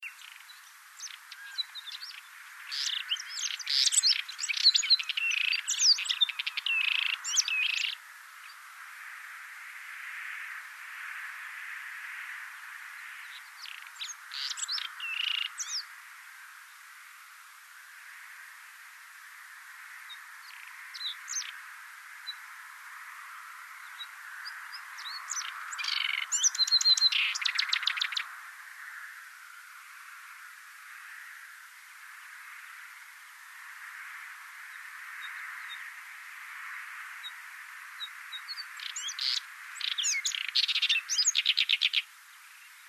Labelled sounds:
White-throated Robin (Irania gutturalis)
- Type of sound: song
- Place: Parvar, Mahdishahr, Mazandaran Province, Iran
- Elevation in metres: 1900
- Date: 2019-05-02 13:00
- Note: High Pass Filter 1.7kh